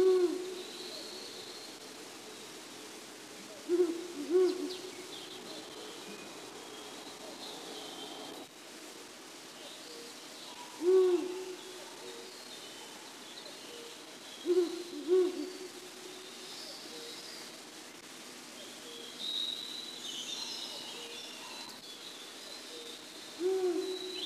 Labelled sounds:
Ural Owl (Strix uralensis)
- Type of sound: call